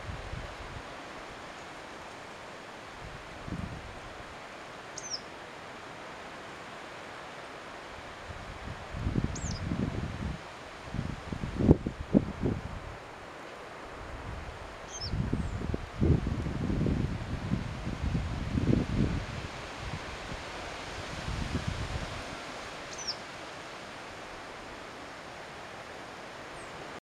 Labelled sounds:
Western Yellow Wagtail (Motacilla flava)
- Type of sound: song